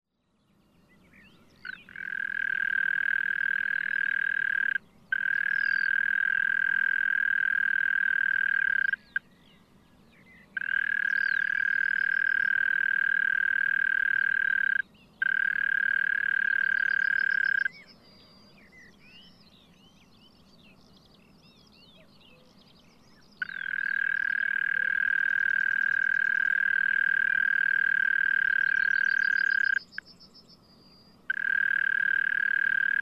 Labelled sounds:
European mole cricket (Gryllotalpa gryllotalpa)
- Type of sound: song
- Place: Liski, Warmińsko-Mazurskie Voivodeship, Poland
- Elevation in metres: 150
- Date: 2016-05-10 19:00